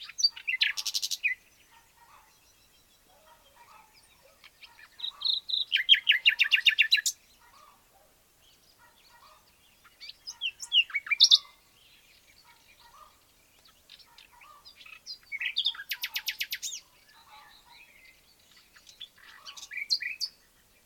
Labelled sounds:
Common Nightingale (Luscinia megarhynchos)
- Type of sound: song